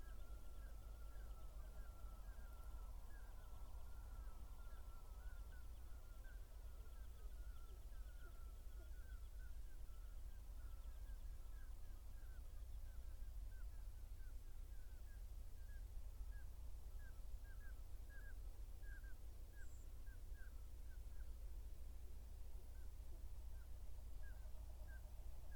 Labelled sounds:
Common Scoter (Melanitta nigra)